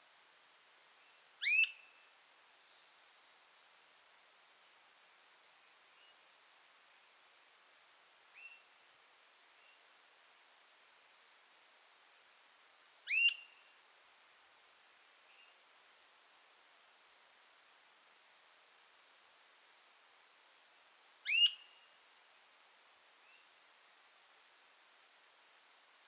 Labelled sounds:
Nutting's Flycatcher (Myiarchus nuttingi)
- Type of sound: call